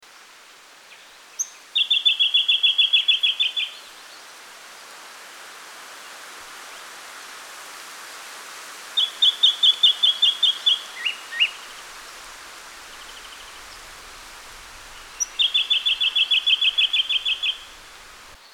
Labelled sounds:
Jacky Winter (Microeca fascinans)
- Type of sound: song
- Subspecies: fascinans
- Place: Gulpa Island State Forest, NSW, Australia
- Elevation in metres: 100
- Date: 2015-10-14 11:49
- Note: Same bird as XC366856